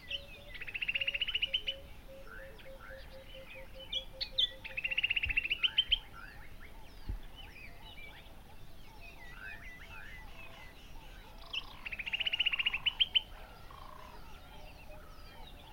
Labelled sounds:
Banded Parisoma (Curruca boehmi)
- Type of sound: song